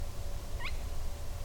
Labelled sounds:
Spotted Crake (Porzana porzana)
- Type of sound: flight call, nocturnal flight call
- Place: Arrondissement de Poitiers (near Liniers), Vienne, Nouvelle-Aquitaine, France
- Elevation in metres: 130
- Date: 2023-04-08 01:00